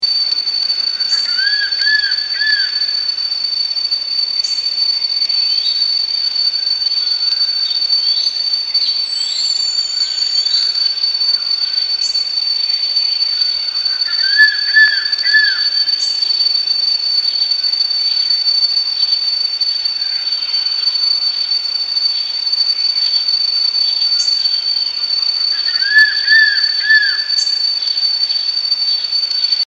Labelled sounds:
Crested Serpent Eagle (Spilornis cheela)
- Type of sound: cal
- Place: Thailand